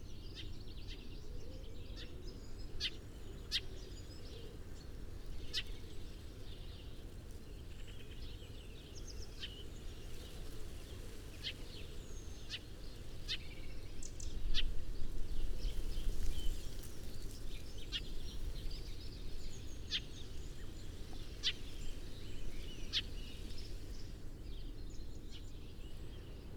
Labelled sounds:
Eurasian Tree Sparrow (Passer montanus)
- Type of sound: call